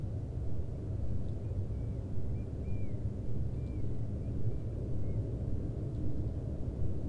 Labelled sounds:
Eurasian Stone-curlew (Burhinus oedicnemus)
- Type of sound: flight call
- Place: Tarnos, Landes, Nouvelle-Aquitaine, France
- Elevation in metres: 40
- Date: 2018-03-08 01:30
- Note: Permanent night recording from my balcony, located in peri-urban context to 5km from the Atlantic coastal, close to the Pyrenees. No filter